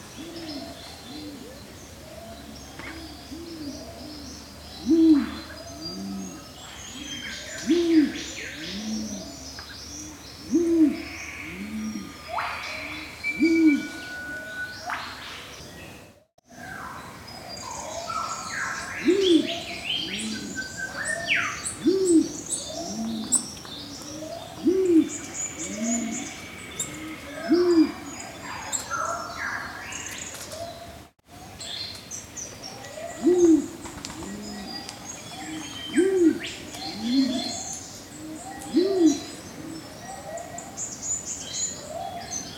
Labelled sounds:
White-headed Pigeon (Columba leucomela)
- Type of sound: call
- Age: adult
- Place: Upper Horseshoe Creek, Kyogle Council, New South Wales, Australia
- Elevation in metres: 1100
- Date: 2020-10-30 06:00
- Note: Dawn chorus soundscape in Antarctic beech grove in cool-temperate rainforest at 1170m ASL